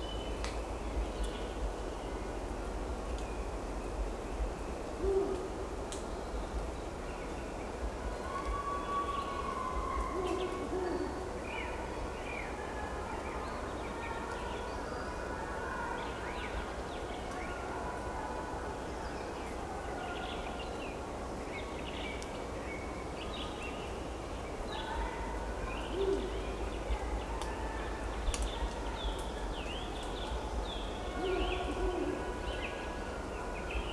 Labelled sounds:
Ural Owl (Strix uralensis)